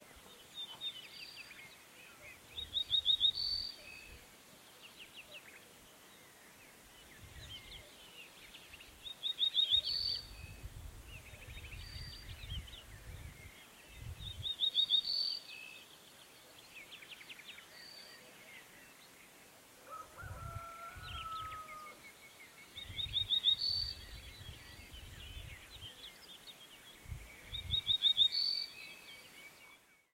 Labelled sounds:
Ortolan Bunting (Emberiza hortulana)
- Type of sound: song
- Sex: male
- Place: Prijestonica Cetinje, Montenegro
- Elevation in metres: 950
- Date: 2018-05-06 06:00